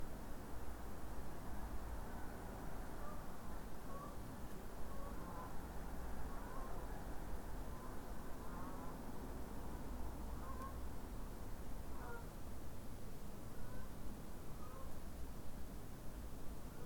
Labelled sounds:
Canada Goose (Branta canadensis)
- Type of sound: flight call, nocturnal flight call
- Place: Great Britain (near Skelmanthorpe), West Yorkshire, England, United Kingdom
- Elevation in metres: 160
- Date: 2021-03-04 22:32